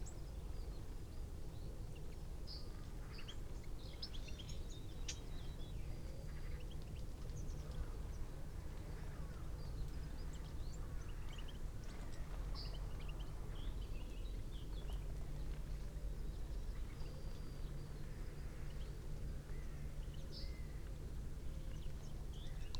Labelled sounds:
European Goldfinch (Carduelis carduelis)